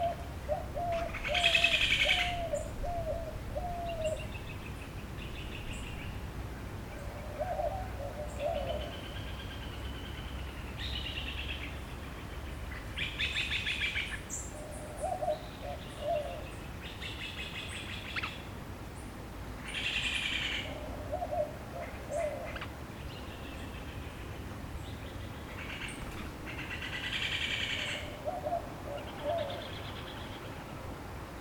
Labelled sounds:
Hispaniolan Woodpecker (Melanerpes striatus)